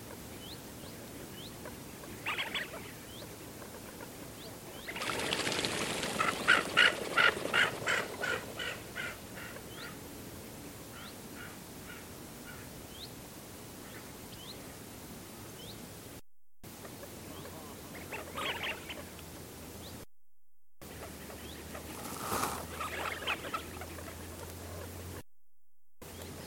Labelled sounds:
Tufted Duck (Aythya fuligula)
- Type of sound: song